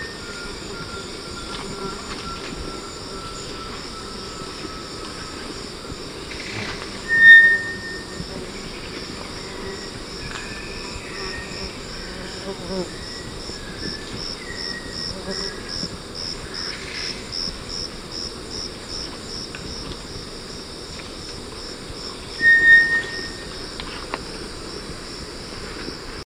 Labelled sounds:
Cinereous Tinamou (Crypturellus cinereus)
- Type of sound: song